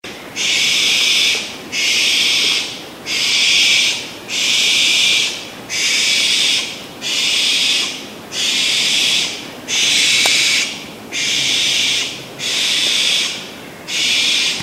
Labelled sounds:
Australian Masked Owl (Tyto novaehollandiae)
- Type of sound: call
- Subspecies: castanops
- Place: Ridgeway, Hobart City Council, Tasmania, Australia
- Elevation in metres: 140
- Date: 2015-04-19 22:00